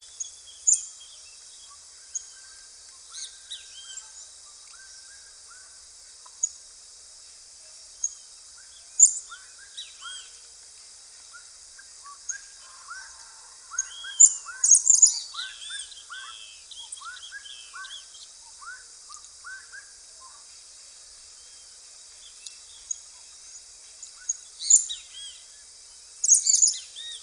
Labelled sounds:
Cattle Tyrant (Machetornis rixosa)
- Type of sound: song
- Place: Vidal Ramos, Santa Catarina, Brazil
- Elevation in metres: 360
- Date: 2011-04-19 06:18